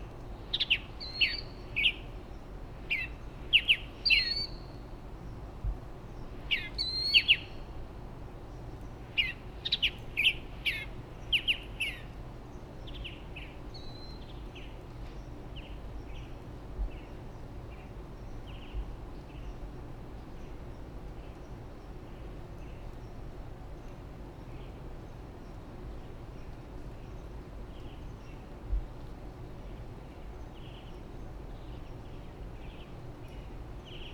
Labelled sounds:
Western Bluebird (Sialia mexicana)
- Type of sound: song